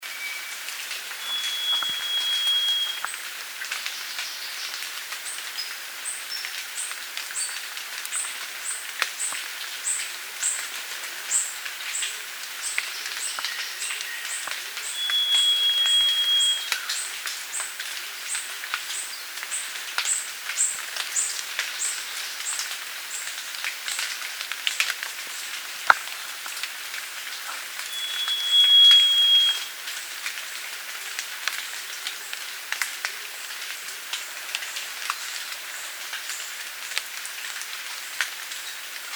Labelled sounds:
Wattled Ploughbill (Eulacestoma nigropectus)
- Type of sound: call
- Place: Papua New Guinea Tari Valley, Southern Highlands Province, Papua New Guinea
- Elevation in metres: 2480
- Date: 2007-06-28 09:44